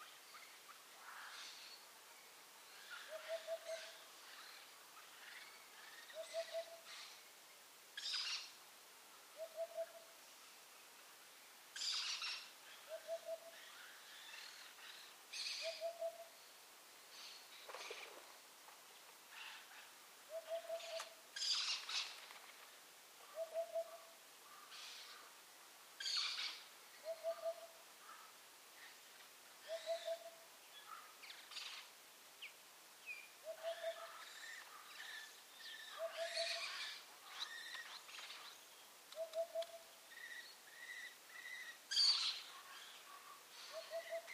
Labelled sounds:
Eurasian Hoopoe (Upupa epops)